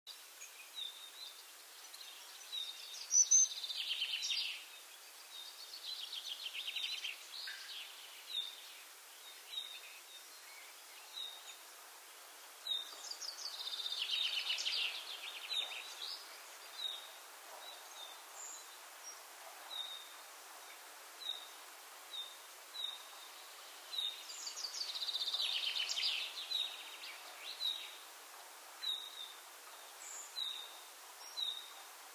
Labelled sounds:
Common Chaffinch (Fringilla coelebs)
- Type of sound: call, song
- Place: dehesa san francisco, santa olalla del cala, huelva, andalucía, Spain
- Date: 2016-05-21